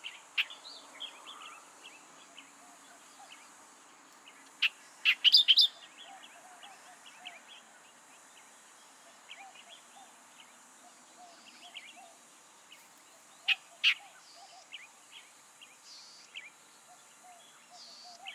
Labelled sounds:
Australian Reed Warbler (Acrocephalus australis)